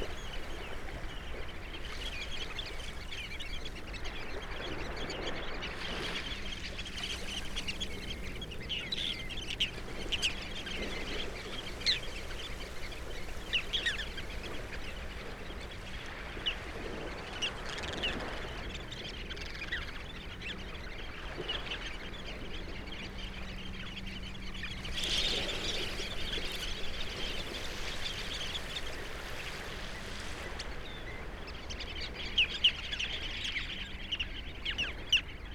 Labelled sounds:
Sanderling (Calidris alba)
- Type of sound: call